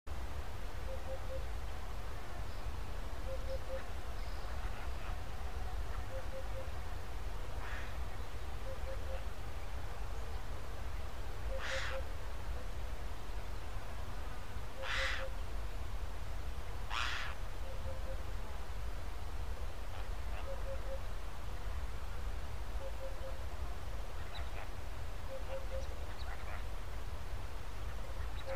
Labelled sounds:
Eurasian Hoopoe (Upupa epops)
- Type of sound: call, song
- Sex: female, male
- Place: cerca del pantano de la minilla, sevilla, andalucía, Spain
- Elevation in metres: 170
- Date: 2017-06-08
- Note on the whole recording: el hábitat consiste en un bosque mediterráneo abierto de encinas y alcornoques, con matorral de jara y algunas otras especies. Llamadas de parejas en ceremonia de cortejos